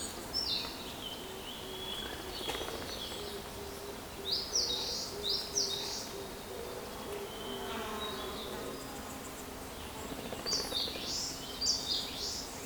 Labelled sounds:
Eastern Crowned Warbler (Phylloscopus coronatus)
- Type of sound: song